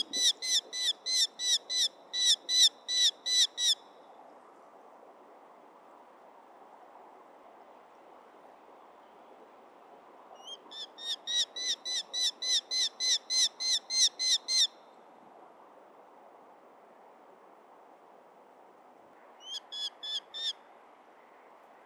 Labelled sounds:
Eurasian Hobby (Falco subbuteo)
- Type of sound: begging call
- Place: Kåddis, Umeå, Västerbottens län, Sweden
- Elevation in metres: 60
- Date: 2017-08-07 16:30